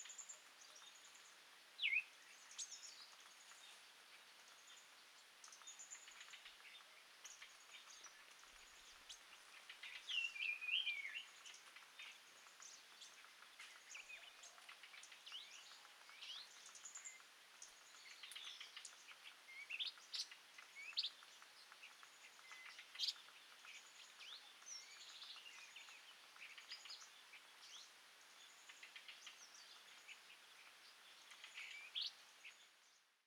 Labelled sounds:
Brown-cheeked Fulvetta (Alcippe poioicephala)